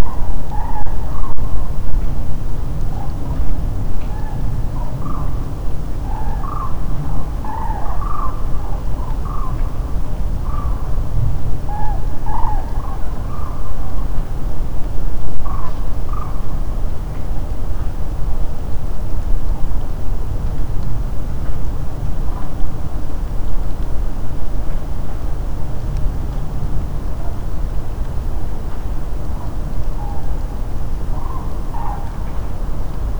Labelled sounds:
Common Crane (Grus grus)
- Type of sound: nocturnal flight call